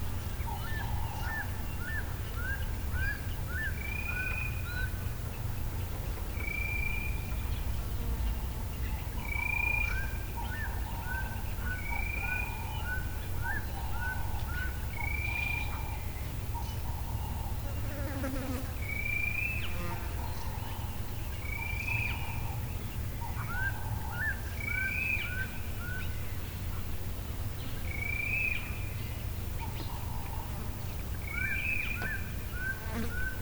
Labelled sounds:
Brubru (Nilaus afer)
- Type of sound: song